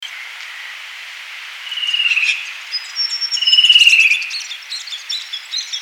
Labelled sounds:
Fan-tailed Cuckoo (Cacomantis flabelliformis)
- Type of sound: song
- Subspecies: flabelliformis
- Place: Adventure Bay, Tasmania, Australia
- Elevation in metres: 0
- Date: 2015-11-01 11:23